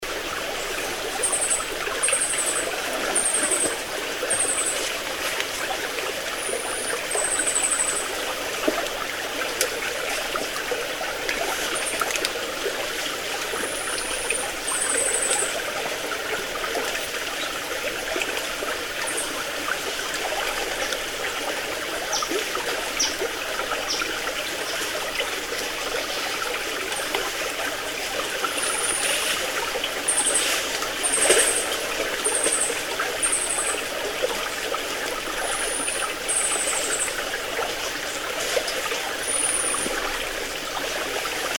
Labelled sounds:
Blue-faced Parrotfinch (Erythrura trichroa)
- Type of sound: call
- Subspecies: sigillifer
- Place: Rondon Ridge, Mount Hagen, Dei District, Western Highlands Province, Papua New Guinea
- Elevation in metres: 1600
- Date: 2007-07-02 07:47